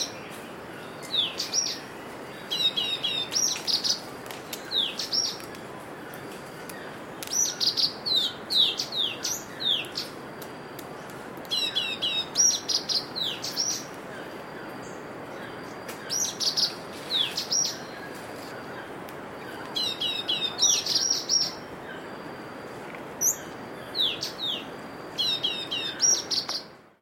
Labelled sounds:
Orange-bellied Euphonia (Euphonia xanthogaster)
- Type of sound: song